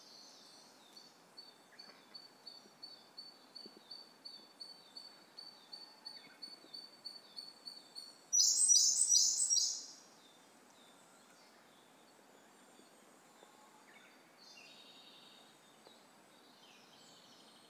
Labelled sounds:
Siberian Blue Robin (Larvivora cyane)
- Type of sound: song